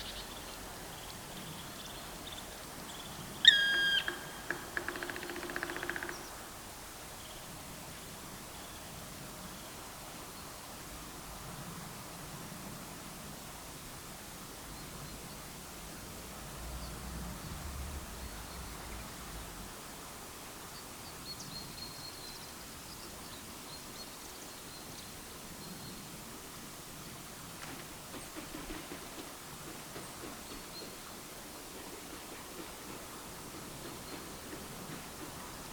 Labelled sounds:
Black Woodpecker (Dryocopus martius)